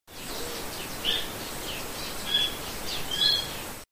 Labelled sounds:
Micronesian Megapode (Megapodius laperouse)
- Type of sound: call
- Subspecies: laperouse
- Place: Saipan, Northern Mariana Islands, Micronesia
- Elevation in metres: 220
- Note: recorded along a road somewhere inland in the northern part of the island